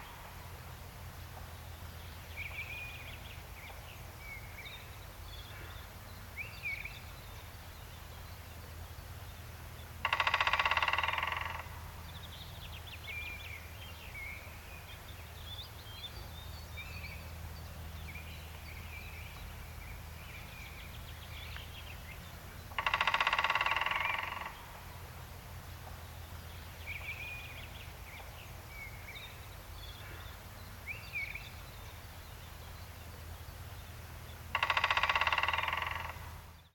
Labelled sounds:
White-backed Woodpecker (Dendrocopos leucotos)
- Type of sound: drumming